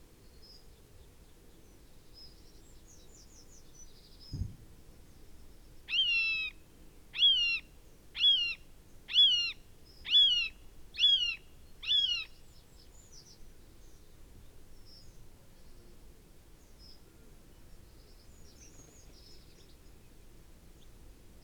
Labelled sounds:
Common Buzzard (Buteo buteo)
- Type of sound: call